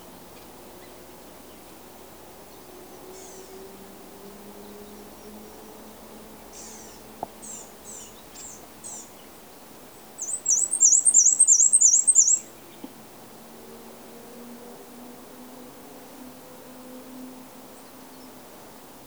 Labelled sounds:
Black-and-white Warbler (Mniotilta varia)
- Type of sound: song